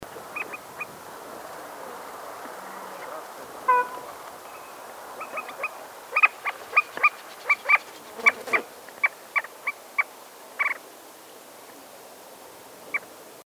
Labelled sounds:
Pallas's Sandgrouse (Syrrhaptes paradoxus)
- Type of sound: flight call
- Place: Tsogt-Ovoo, Ömnögovi, Mongolia
- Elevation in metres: 1300
- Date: 2018-06-09 11:36